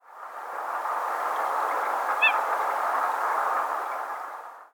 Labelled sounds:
Eurasian Coot (Fulica atra)
- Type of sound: flight call
- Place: Hägendorf, Olten, Solothurn, Switzerland
- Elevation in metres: 500
- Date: 2018-03-24 23:02